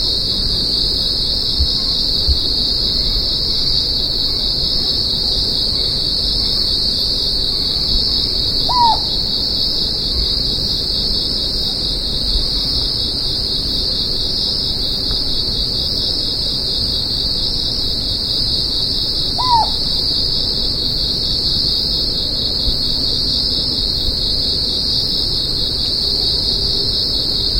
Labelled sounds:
Collared Scops Owl (Otus lettia)
- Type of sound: song